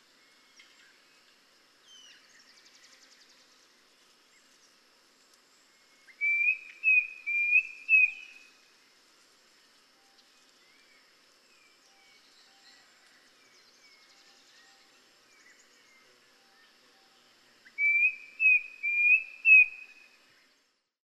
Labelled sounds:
Klaas's Cuckoo (Chrysococcyx klaas)
- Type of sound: song